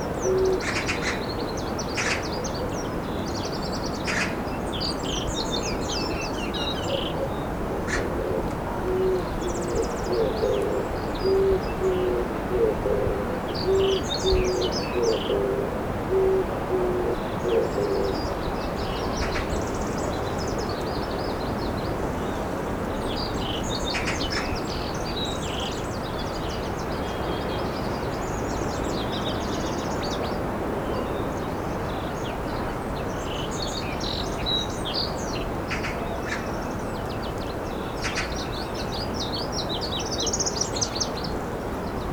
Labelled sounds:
Eurasian Wryneck (Jynx torquilla)
- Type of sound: song